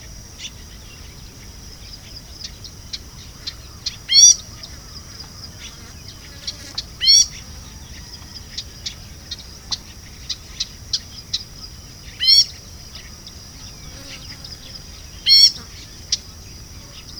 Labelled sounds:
Grey-backed Camaroptera (Camaroptera brevicaudata)